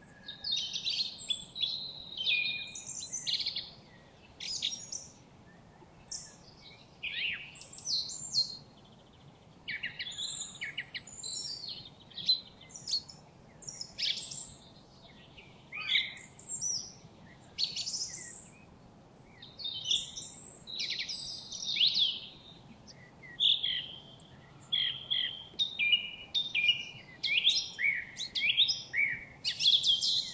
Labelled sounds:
Song Thrush (Turdus philomelos)
- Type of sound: song